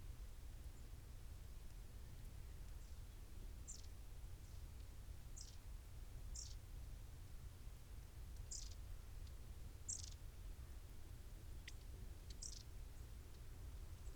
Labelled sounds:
Long-tailed Tit (Aegithalos caudatus)
- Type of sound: call